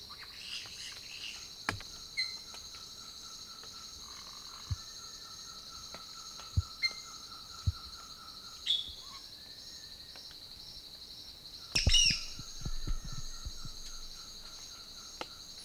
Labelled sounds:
Black-headed Parrot (Pionites melanocephalus)
- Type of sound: song